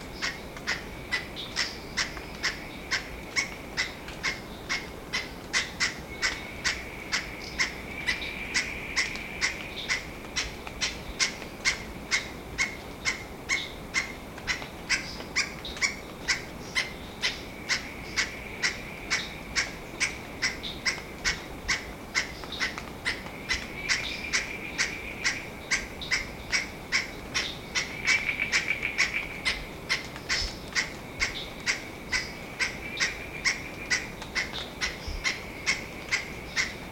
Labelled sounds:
White-throated Toucanet (Aulacorhynchus albivitta)
- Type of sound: song